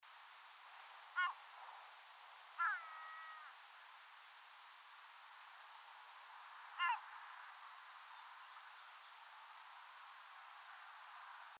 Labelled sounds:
European Herring Gull (Larus argentatus)
- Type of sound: call, flight call
- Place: Mookerhei, Mook en Middelaar, Limburg, Netherlands
- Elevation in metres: 40
- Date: 2019-04-20 03:49
- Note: Larus sp.? Night recording